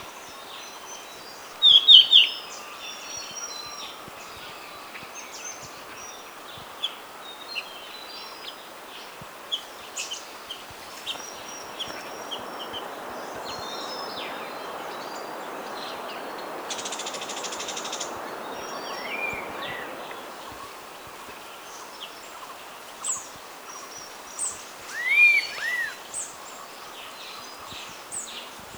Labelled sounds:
Grey-headed Parrotbill (Psittiparus gularis)
- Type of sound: call, song
- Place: below Sessni camp, EagleNest, India
- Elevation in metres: 1000
- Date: 2017-03-05 07:00
- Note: A flock of 10 birds in bamboo, along the road between Sessni and Khellong